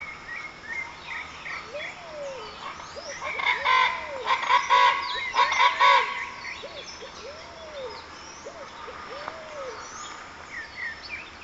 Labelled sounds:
Rufous-vented Chachalaca (Ortalis ruficauda)
- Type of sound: song
- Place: La Soledad Tunnel, 20 km NW Barinitas, Barinas, Venezuela
- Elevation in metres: 1600
- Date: 2011-03-02 08:30